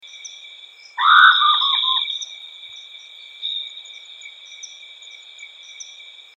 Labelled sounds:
Blyth's Frogmouth (Batrachostomus affinis)
- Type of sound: song
- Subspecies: continentalis
- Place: Cát Tiên National Park, Vietnam
- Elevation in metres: 140
- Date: 2010-03-05